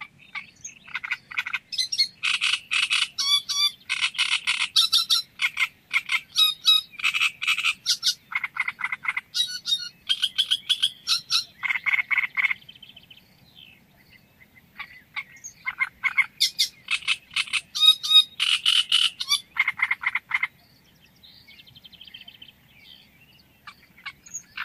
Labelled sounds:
Great Reed Warbler (Acrocephalus arundinaceus)
- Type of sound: song